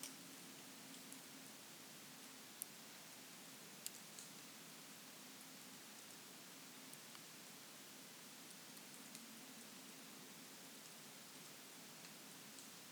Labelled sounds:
Tawny Owl (Strix aluco)
- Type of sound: song